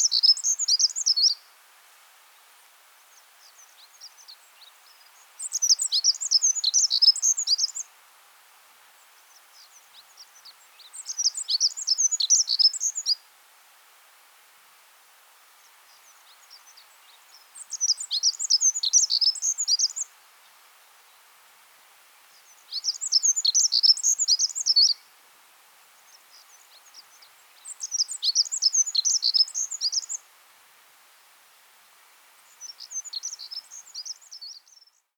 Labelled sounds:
Black-throated Accentor (Prunella atrogularis)
- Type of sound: song